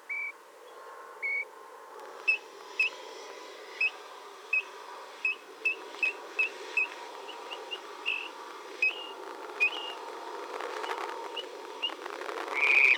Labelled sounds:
Eurasian Dotterel (Charadrius morinellus)